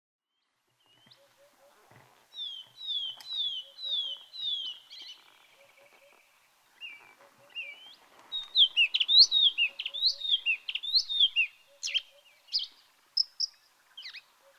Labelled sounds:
Kalahari Scrub Robin (Cercotrichas paena)
- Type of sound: song
- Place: Namibgrens guest farm, Namibia
- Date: 2016-11-06 6:00